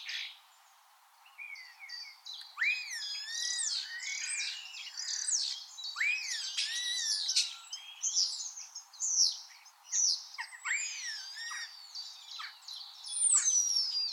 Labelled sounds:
Common Starling (Sturnus vulgaris)